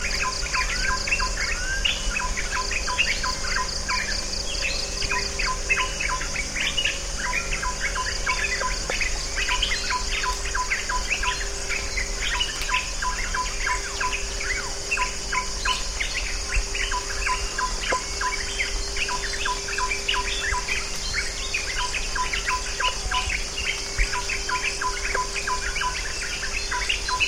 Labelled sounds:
Bold-striped Tit-Babbler (Mixornis bornensis)
- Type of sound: song
- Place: Planted Forests Zone, Wildlife Buffer, Sarawak, Malaysia
- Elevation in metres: 55
- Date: 2011-03-19 06:05